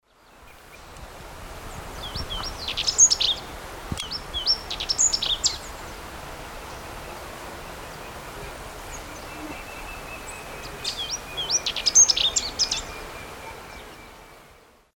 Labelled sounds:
Chestnut-throated Seedeater (Sporophila telasco)
- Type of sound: song
- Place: Loja: 2 km SW Catamayo (La Toma), Ecuador
- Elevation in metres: 1530